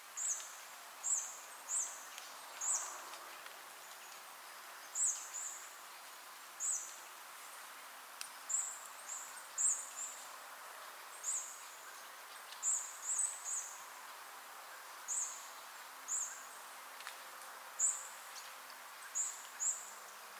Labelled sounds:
Hawfinch (Coccothraustes coccothraustes)
- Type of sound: call
- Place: Ostholstein (near Ahrensbök), Schleswig-Holstein, Germany
- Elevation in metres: 60
- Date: 2018-11-08 08:30
- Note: high pass filter used, a group of about 4 hawfinches in forest (beech trees)